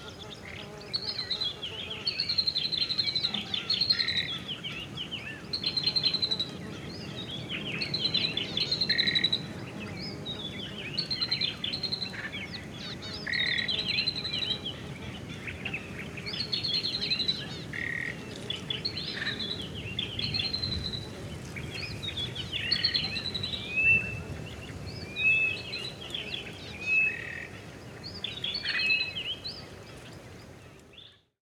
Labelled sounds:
Bar-throated Apalis (Apalis thoracica)
- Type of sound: song